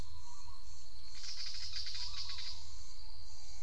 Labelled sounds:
Willie Wagtail (Rhipidura leucophrys)
- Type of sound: song
- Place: NBF04, Kakadu, West Arnhem Shire, Northern Territory, Australia
- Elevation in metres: 40
- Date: 2018-04-17 6:50